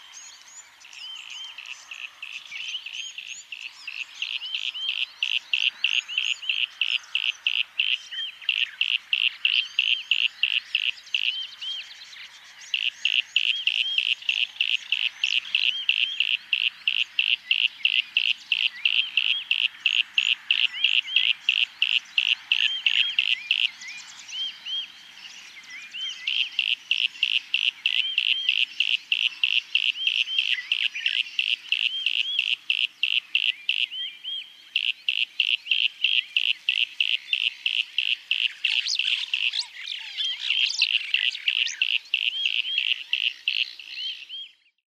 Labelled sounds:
Brown-tailed Apalis (Apalis flavocincta)
- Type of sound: song